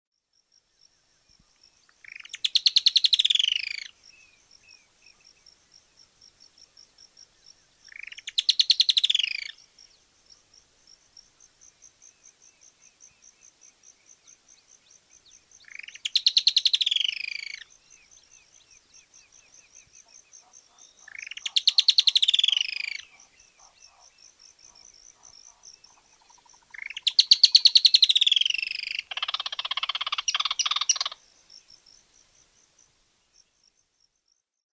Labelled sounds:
Curve-billed Reedhaunter (Limnornis curvirostris)
- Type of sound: Song
- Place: Estancia El Potrero (alrededores Puerto Unzue), Gualeguaychu, Entre Rios, Argentina